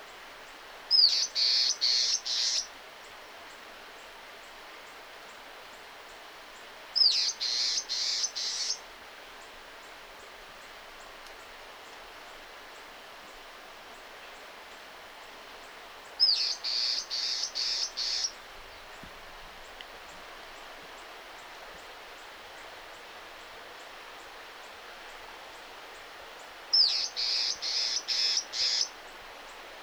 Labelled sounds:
Rufous-tailed Antbird (Drymophila genei)
- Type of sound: song